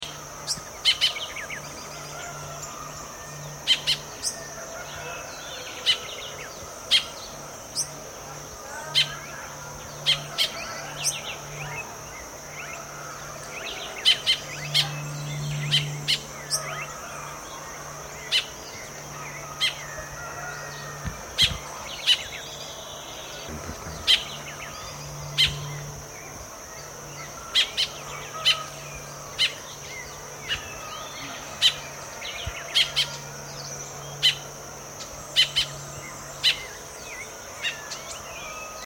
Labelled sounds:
Lemon-rumped Tanager (Ramphocelus icteronotus)
- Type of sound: call
- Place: La Mesa, Cocle Province, Panama
- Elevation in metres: 800
- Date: 2007-06-14 11:00